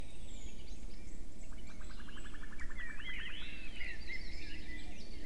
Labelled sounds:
Common Cuckoo (Cuculus canorus)
- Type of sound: song
- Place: Bishops Wood, near Chipnall, Shropshire/Staffordshire, England, United Kingdom
- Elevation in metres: 140
- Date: 2020-05-11 20:30